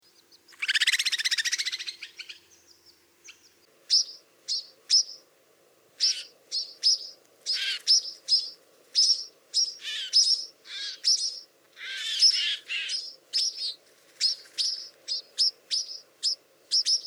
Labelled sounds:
White-winged Snowfinch (Montifringilla nivalis)
- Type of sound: alarm call, call, flight call
- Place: Karwendelspitze, Mittenwald, Upper Bavaria, Bavaria, Germany
- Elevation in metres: 2300
- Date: 2014-07-06 06:00